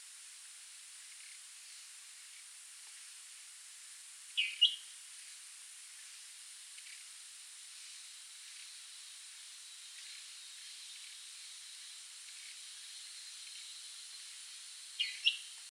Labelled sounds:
Dwarf Tyrant-Manakin (Tyranneutes stolzmanni)
- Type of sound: song